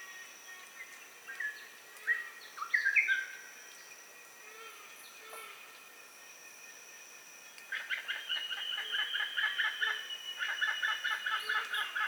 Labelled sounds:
Yellow-casqued Hornbill (Ceratogymna elata)